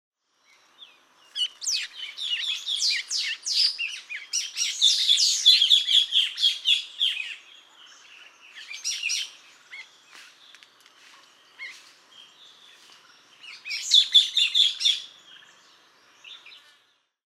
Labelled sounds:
Square-tailed Bulbul (Hypsipetes ganeesa)
- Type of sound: call
- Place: Deshadan Mountain Resort, Munnar, Idukki County, Kerala, India
- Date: 2017-04-15 16:00